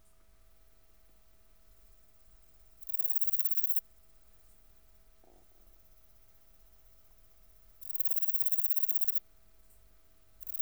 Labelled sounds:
Pyrenean Bush-cricket (Antaxius hispanicus)
- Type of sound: calling song, sound produced by body shaking
- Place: Can Maçana-PN Montserrat, Spain
- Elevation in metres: 700
- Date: 1996-10-19 04:30